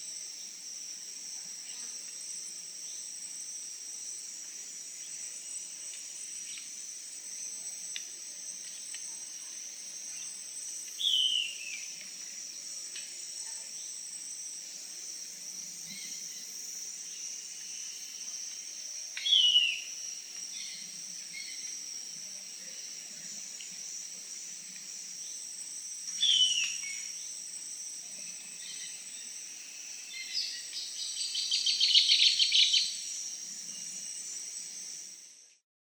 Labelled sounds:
Euler's Flycatcher (Lathrotriccus euleri)
- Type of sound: song